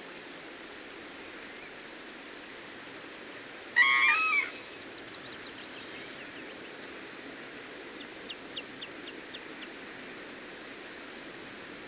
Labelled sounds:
Common Crane (Grus grus)